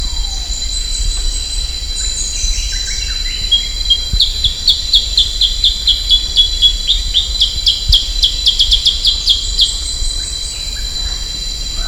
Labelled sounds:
Black-headed Bulbul (Brachypodius melanocephalos)
- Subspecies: hyperemnus